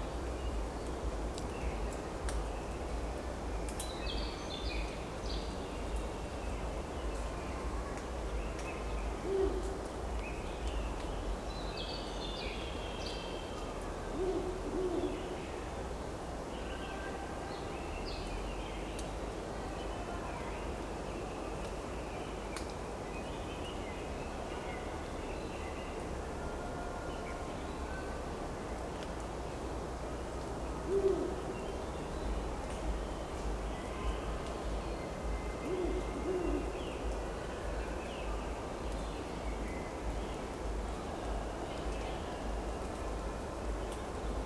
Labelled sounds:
Ural Owl (Strix uralensis)